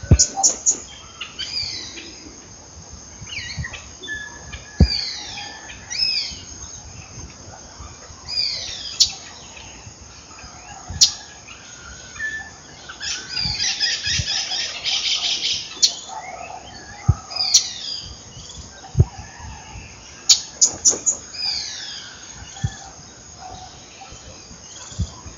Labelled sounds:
Cebu Flowerpecker (Dicaeum quadricolor)